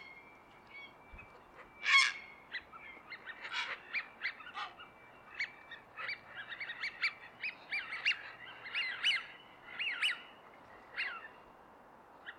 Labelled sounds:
Eurasian Wigeon (Mareca penelope)
- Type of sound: call